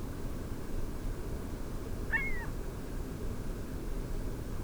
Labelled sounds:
Ring-billed Gull (Larus delawarensis)
- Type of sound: nocturnal flight call
- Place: Township Of Cavan Monaghan (near Millbrook), Peterborough County, Ontario, Canada
- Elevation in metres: 260
- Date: 2023-03-25 05:00
- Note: Millbrook NFC station, nocturnal migrant or local flight? Nearly 2 hours before sunrise